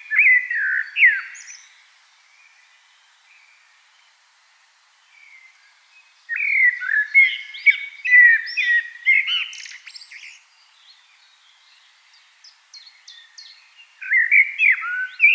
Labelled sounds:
Common Blackbird (Turdus merula)
- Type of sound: song